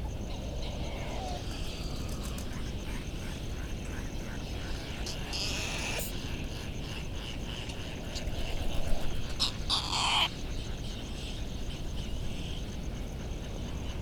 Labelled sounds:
Bonin Petrel (Pterodroma hypoleuca)